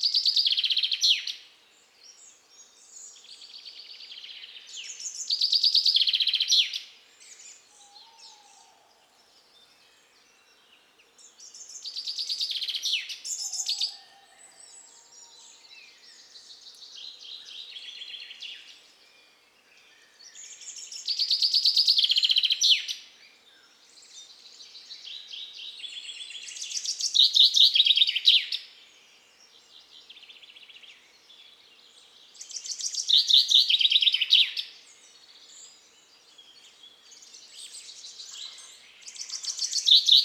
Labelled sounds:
Common Chaffinch (Fringilla coelebs)
- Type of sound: song